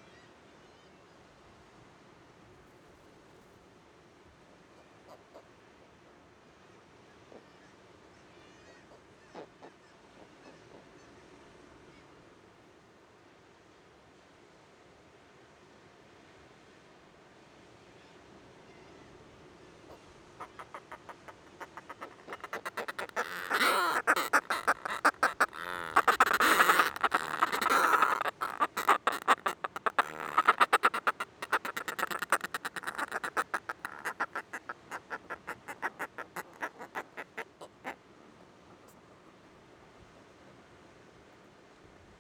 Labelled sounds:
Northern Fulmar (Fulmarus glacialis)
- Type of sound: call